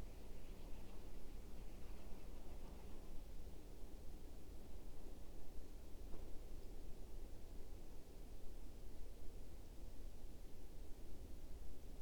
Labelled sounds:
Great Grey Owl (Strix nebulosa)
- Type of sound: song